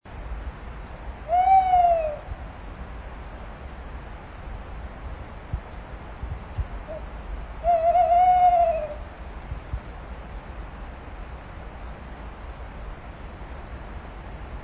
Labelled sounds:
Tawny Owl (Strix aluco)
- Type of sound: song
- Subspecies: willkonskii
- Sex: male
- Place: Lazarevskiy rayon (near Lazarevskiy), gorod-kurort Sochi, Krasnodar Krai, Russian Federation
- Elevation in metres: 150
- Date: 2011-01-27 01:30